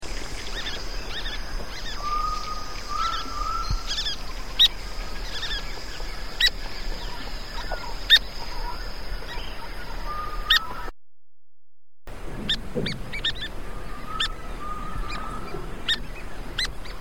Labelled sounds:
Yellow-billed Tern (Sternula superciliaris)
- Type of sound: call
- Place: Laguna Tumichucua, Riberalta, Beni, Bolivia
- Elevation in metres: 135
- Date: 1994-04-05 18:05
- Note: Many birds were present over the center of the lake.Consists of two parts, which were tape recorded within a timespan of a few minutes. Birding from a little boat. Blue sky, no wind